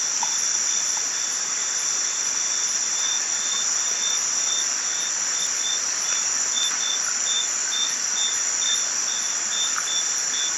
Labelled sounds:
Black-capped Screech Owl (Megascops atricapilla)
- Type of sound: song